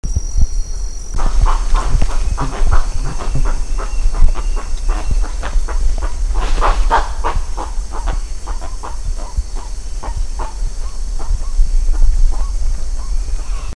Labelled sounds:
Rusty-margined Guan (Penelope superciliaris)
- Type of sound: alarm call
- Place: PROCOSARA, PN San Rafael, Paraguay
- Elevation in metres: 300
- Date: 2007-03-21